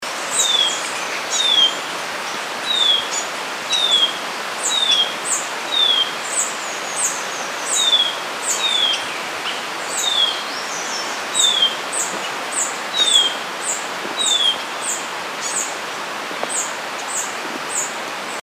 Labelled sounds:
Blue-naped Chlorophonia (Chlorophonia cyanea)
- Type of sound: call
- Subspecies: cyanea
- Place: Serra do Gandarela, Rio Acima, Minas Gerais, Brazil
- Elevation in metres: 1300
- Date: 2012-07-01 07:04
- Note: Montane semideciduous forest. Noise from nearby water stream